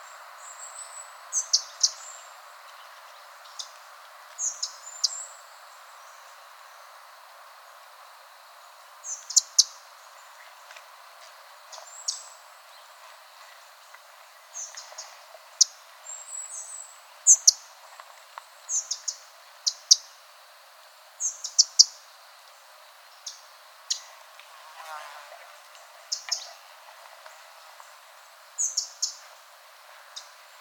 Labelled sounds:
Spotted Flycatcher (Muscicapa striata)
- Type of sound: call